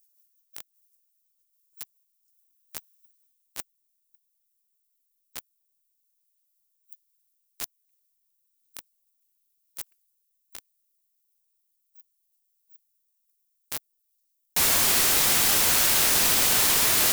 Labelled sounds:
Raymond's Bush-cricket (Yersinella raymondii)
- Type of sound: calling song
- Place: Pont de Cassagnoles sur le Gard (near Cassagnoles), Gard, Occitanie, France
- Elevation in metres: 100
- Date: 2022-09-21 21:00